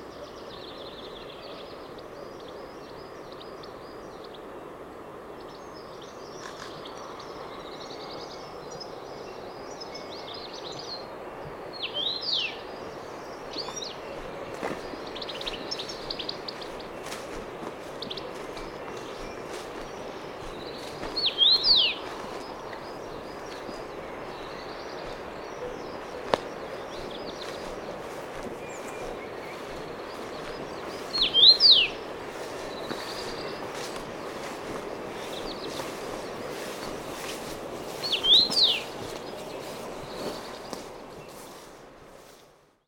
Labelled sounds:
Common Rosefinch (Carpodacus erythrinus)
- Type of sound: song